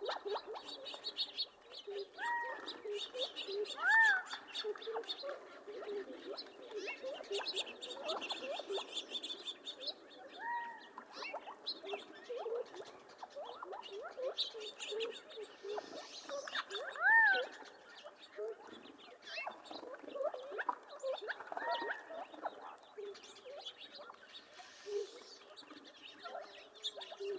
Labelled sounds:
Gambel's Quail (Callipepla gambelii)